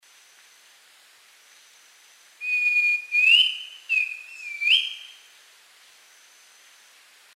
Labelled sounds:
Brown-winged Schiffornis (Schiffornis turdina)
- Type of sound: song
- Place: Estação Ecológica de Murici, Murici, Alagoas, Brazil
- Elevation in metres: 600
- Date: 2017-09-08 14:35
- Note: DCB 738-4